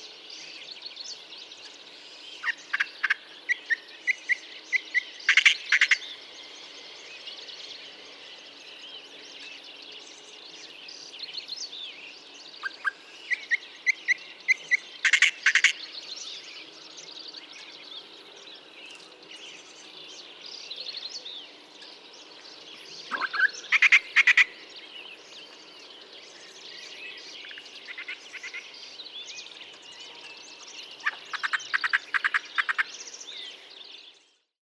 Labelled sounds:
Chilean Mockingbird (Mimus thenca)
- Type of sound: song